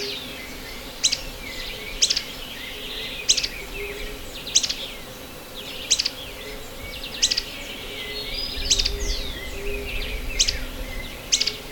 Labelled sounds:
White-throated Tyrannulet (Mecocerculus leucophrys)
- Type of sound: dawn song